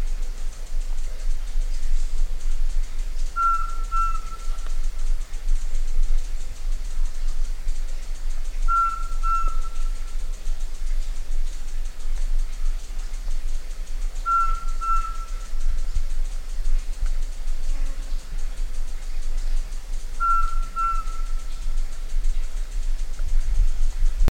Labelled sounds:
East Brazilian Pygmy Owl (Glaucidium minutissimum)
- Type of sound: song